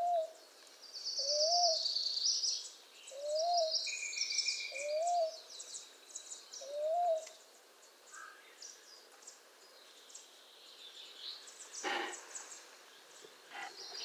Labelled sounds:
Common Ground Dove (Columbina passerina)
- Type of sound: song